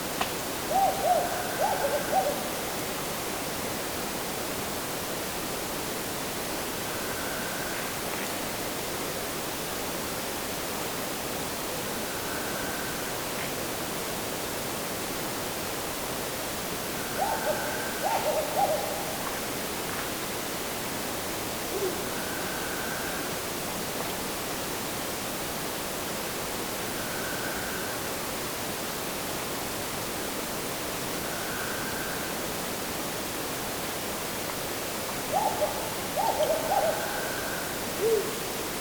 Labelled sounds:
African Wood Owl (Strix woodfordii)
- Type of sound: song
- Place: Dibililo camp, Mafwemiro forest, Mpwapwa, Dodoma Region, Tanzania
- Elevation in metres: 1972
- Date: 2019-06-08 06:14